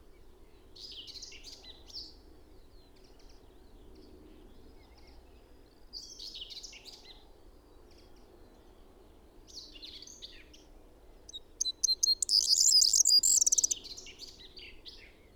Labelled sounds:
Corn Bunting (Emberiza calandra)
- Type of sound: song